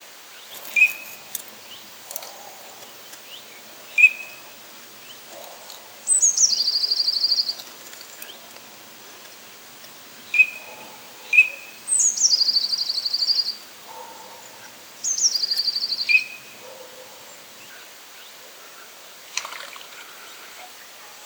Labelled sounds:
Eurasian Teal (Anas crecca)
- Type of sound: call
- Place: Navailles-Angos, Pyrénées-Atlantiques, Aquitaine, France
- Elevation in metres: 220
- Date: 2012-02-28 18:30
- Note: Bird calling by swimming then flight